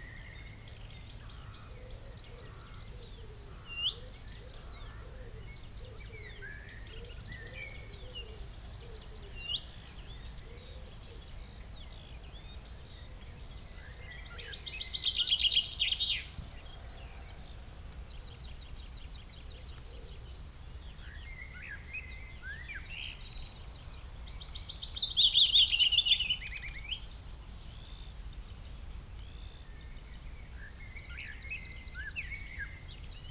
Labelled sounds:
Willow Warbler (Phylloscopus trochilus)